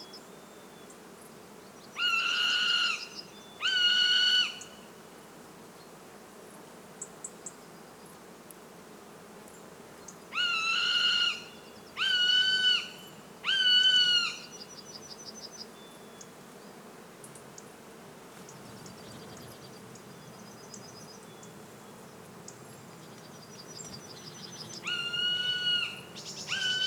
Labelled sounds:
Common Buzzard (Buteo buteo)
- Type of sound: begging call